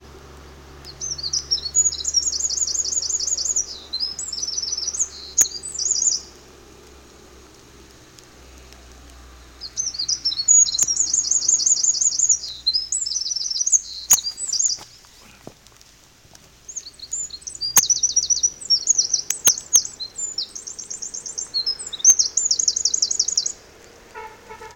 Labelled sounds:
Eurasian Wren (Troglodytes troglodytes)
- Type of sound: song
- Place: Ratapani, Pithoragarh, Uttarakhand, India
- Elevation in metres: 2500
- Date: 2019-11-26 08:53